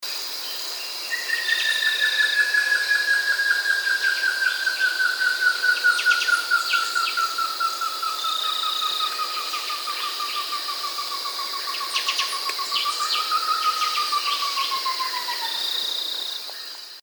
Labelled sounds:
Slaty Bristlefront (Merulaxis ater)
- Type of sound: song
- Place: Intervales State Park. Carmo road, Brazil
- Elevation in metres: 800
- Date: 2004-04-05 06:17
- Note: Humid forest. Natural